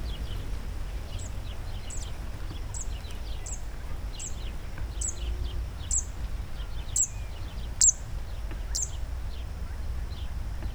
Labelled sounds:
Zitting Cisticola (Cisticola juncidis)
- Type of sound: flight call
- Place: Mas d'Agon, Camargue, France
- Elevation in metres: 0
- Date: 2023-07-23 09:00